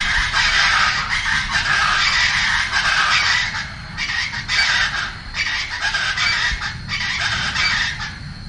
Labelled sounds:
Chaco Chachalaca (Ortalis canicollis)
- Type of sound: song
- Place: Pilcomayo, Formosa, Argentina
- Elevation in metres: 80
- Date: 2018-04-17 07:30